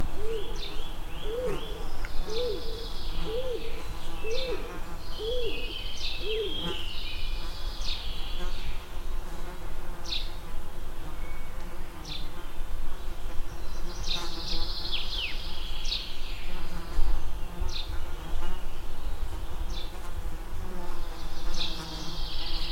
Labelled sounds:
Stock Dove (Columba oenas)
- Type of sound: song
- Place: Gmina Bukowsko, Sanok County, Podkarpackie Voivodeship, Poland
- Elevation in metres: 650
- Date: 2018-05-27 9:45
- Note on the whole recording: few odl beeches on slope near the stream, 3 songs in first, 0:47 and 1:27